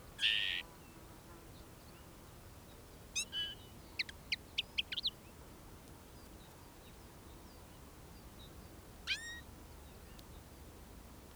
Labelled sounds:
Common Linnet (Linaria cannabina)